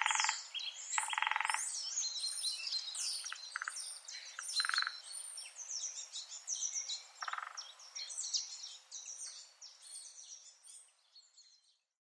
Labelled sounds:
Lesser Spotted Woodpecker (Dryobates minor)
- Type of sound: drumming